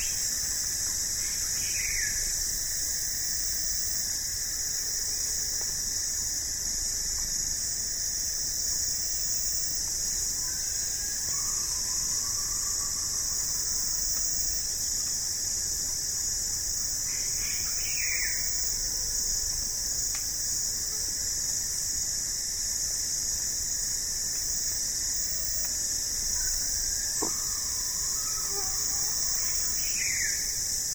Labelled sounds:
Sula Megapode (Megapodius bernsteinii)
- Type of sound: song